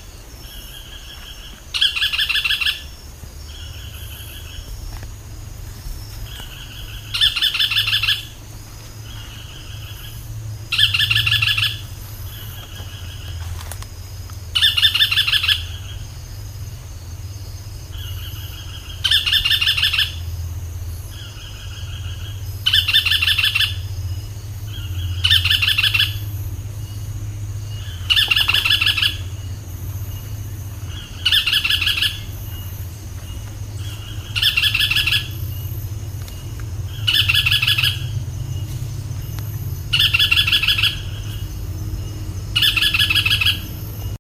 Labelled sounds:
White-eyed Foliage-gleaner (Automolus leucophthalmus)
- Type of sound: song